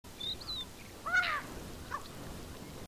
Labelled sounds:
Slender-billed Gull (Chroicocephalus genei)
- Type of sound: call
- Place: salinas de bonanza, sanlúcar de barrameda, cádiz, andalucía, Spain
- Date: 2016-06-18